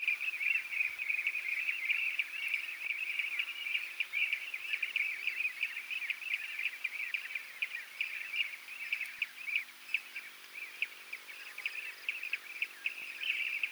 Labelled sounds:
Blue-cheeked Bee-eater (Merops persicus)
- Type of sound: call
- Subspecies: chrysocercus
- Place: Richard Toll, Saint-Louis, Senegal
- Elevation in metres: 20
- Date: 2018-10-06 11:15